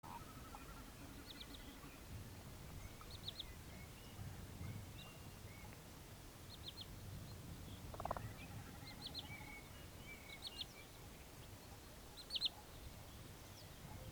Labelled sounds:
Wood Sandpiper (Tringa glareola)
- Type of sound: flight call
- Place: Petropavlovo, Kilemarskiy Rayon, Respublika Mariy El, Russian Federation
- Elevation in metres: 80
- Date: 2019-05-04 04:30